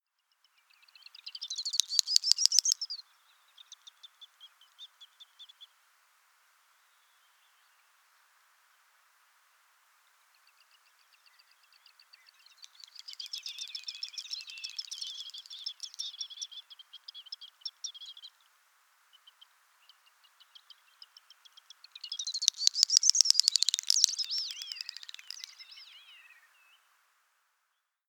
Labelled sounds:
Great Snipe (Gallinago media)
- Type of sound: song
- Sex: male
- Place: Levanger, Nord-Trøndelag, Norway
- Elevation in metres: 420
- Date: 2016-05-31 00:30
- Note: displaying birds on lek site